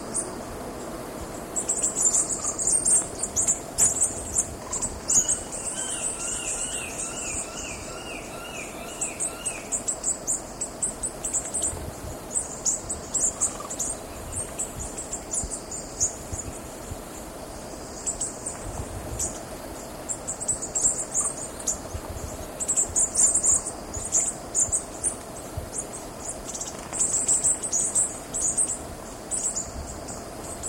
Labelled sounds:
Plum-faced Lorikeet (Oreopsittacus arfaki)
- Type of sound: song